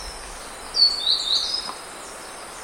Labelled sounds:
Grey-headed Canary-flycatcher (Culicicapa ceylonensis)
- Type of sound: song
- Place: Gunung Halimun NP, West Java, Indonesia
- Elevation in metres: 1300
- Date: 2014-09-28 09:00